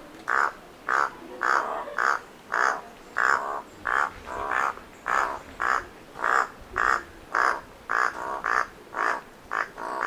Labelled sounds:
White-throated Toucanet (Aulacorhynchus albivitta)